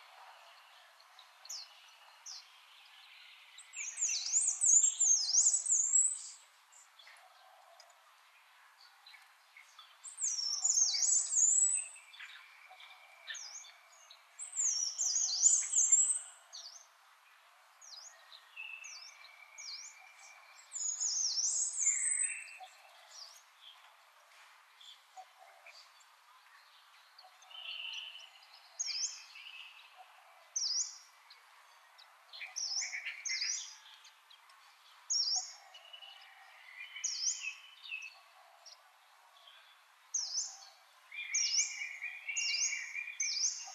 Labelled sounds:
Yellow-browed Warbler (Phylloscopus inornatus)